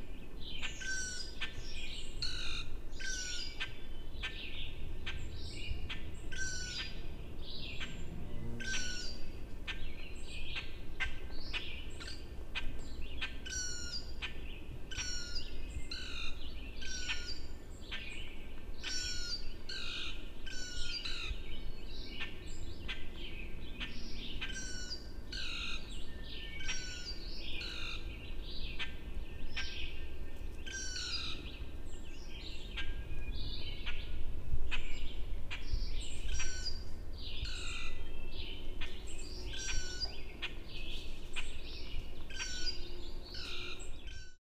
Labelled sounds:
Common Grackle (Quiscalus quiscula)
- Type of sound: song